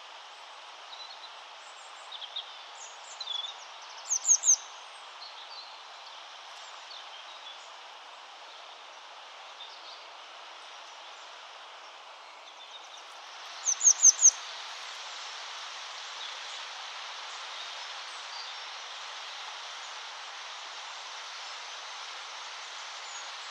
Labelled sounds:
Grey Wagtail (Motacilla cinerea)